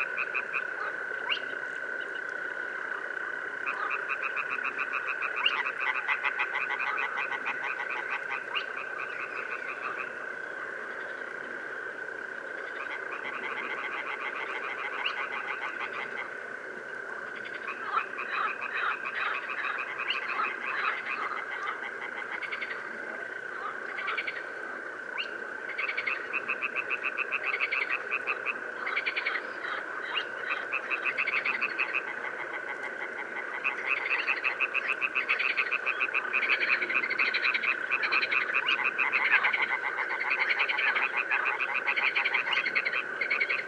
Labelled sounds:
Spotted Crake (Porzana porzana)
- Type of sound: song